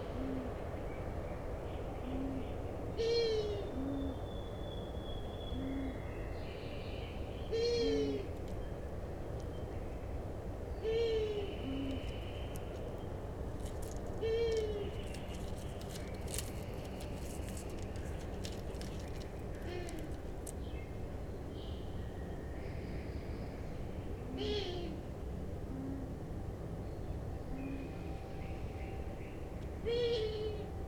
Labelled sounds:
Long-eared Owl (Asio otus)